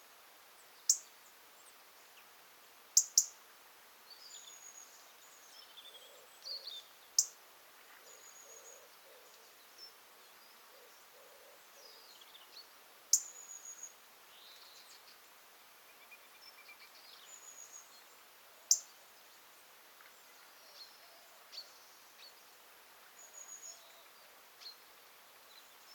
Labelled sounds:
European Robin (Erithacus rubecula)
- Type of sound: call